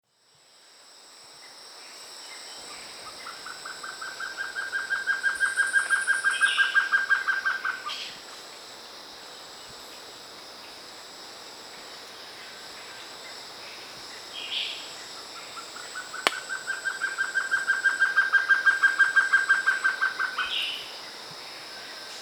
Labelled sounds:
Guianan Trogon (Trogon violaceus)
- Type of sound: song
- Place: Roura, Cacao, bourg, French Guiana
- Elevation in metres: 50
- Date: 2010-07-09